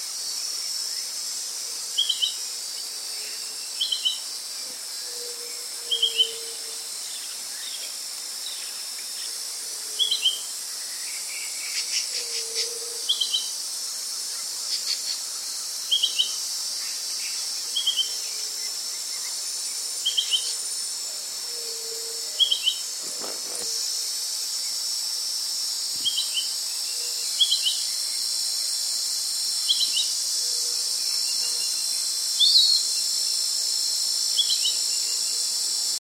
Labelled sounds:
Piratic Flycatcher (Legatus leucophaius)
- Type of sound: call